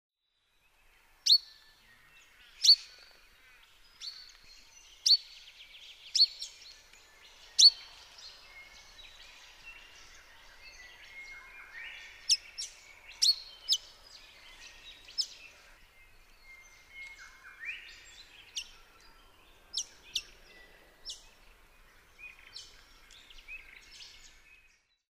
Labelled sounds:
Brown Treecreeper (Climacteris picumnus)
- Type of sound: call
- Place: One Eye State Forest, Heathcote, Victoria, Australia
- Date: 2023-10-15 12:00